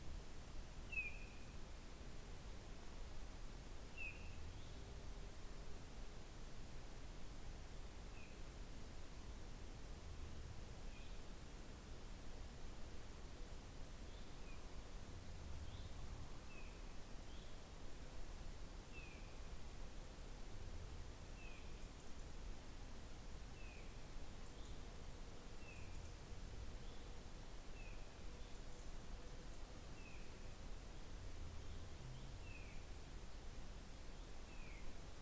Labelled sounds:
Eurasian Bullfinch (Pyrrhula pyrrhula)
- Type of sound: call
- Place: Les Piards, Jura, Bourgogne-Franche-Comté, France
- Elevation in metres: 950
- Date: 2019-08-01 19:30